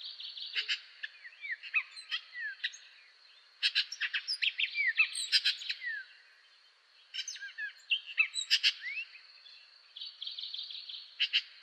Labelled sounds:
Bullock's Oriole (Icterus bullockii)